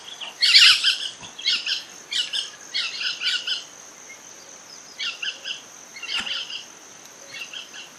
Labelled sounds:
White-eared Parakeet (Pyrrhura leucotis)
- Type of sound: flight call, song
- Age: adult
- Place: Reserva Natural da Vale - Linhares, Espirito Santo, Brazil
- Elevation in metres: 70
- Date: 2019-10-18 9:36